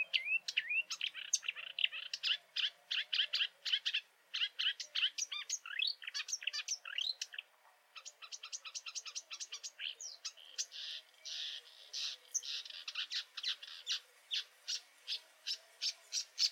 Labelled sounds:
Marsh Warbler (Acrocephalus palustris)
- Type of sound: song